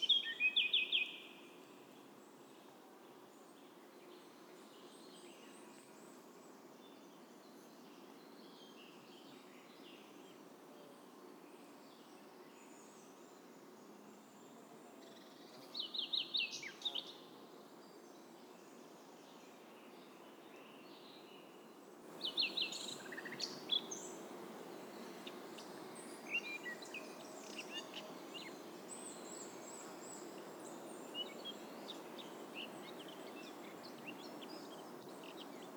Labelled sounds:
Eurasian Blackcap (Sylvia atricapilla)